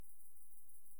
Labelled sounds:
Speckled Bush-cricket (Leptophyes punctatissima)
- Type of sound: calling song
- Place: Vaals, Vijlen, Groenenweg, Netherlands
- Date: 2017-09-01 22:30